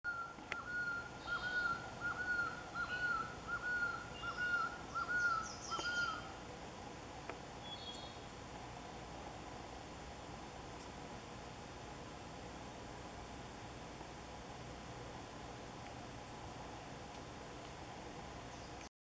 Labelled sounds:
Golden-headed Quetzal (Pharomachrus auriceps)
- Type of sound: song
- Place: DMI Arrayanal (Sector la Linda) Mistrato, Risaralda, Colombia
- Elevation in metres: 2100
- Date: 2013-08-17 06:30